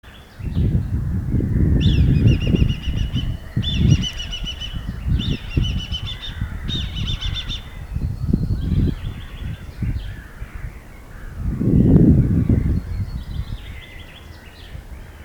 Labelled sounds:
Black Kite (Milvus migrans)
- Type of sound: flight call
- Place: Viktoriya, gorod Cheboksary, Chuvashia, Russian Federation
- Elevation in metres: 120
- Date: 2018-04-14 09:00